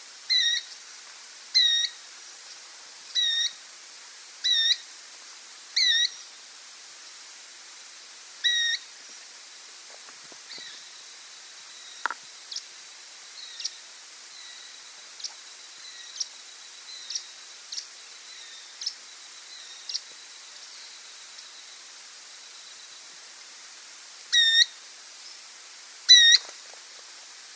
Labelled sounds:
White-lored Spinetail (Synallaxis albilora)
- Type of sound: call